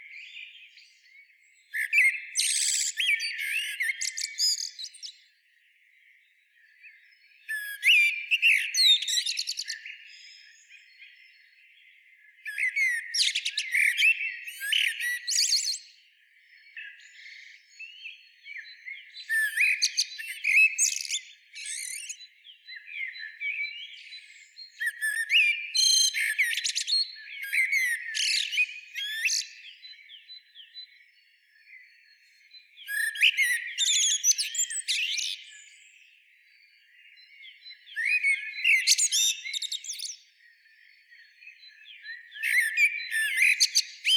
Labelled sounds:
Common Blackbird (Turdus merula)
- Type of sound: song